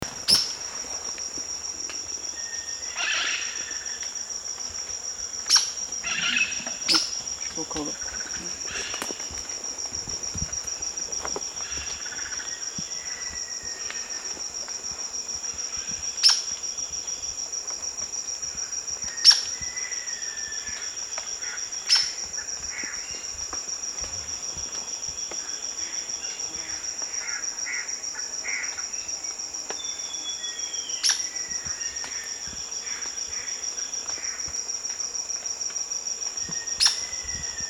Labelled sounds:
Black-tailed Leaftosser (Sclerurus caudacutus)
- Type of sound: call
- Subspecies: pallidus
- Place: Rio Chandless - Parque Estadual Chandless, Manoel Urbano - Acre, Brazil
- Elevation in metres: 180
- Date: 2019-05-07 07:00